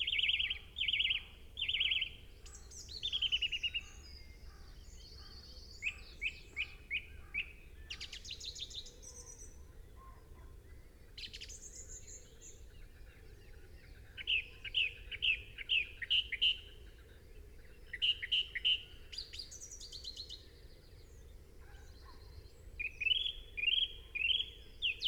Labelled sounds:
Song Thrush (Turdus philomelos)
- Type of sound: song